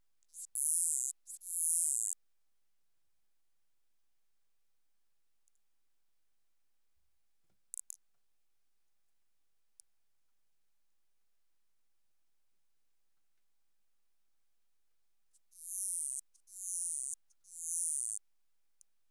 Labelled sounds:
Rough Saddle Bush-cricket (Uromenus rugosicollis)
- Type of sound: calling song
- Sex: male
- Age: adult
- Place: Fillols, Canigou (Camping les Sauterelles), Pyrenees Orientales, France
- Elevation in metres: 850
- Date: 1996-08-24
- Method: studio recording
- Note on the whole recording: Individual: c, mic att., 23°C, setting:4,5, social: m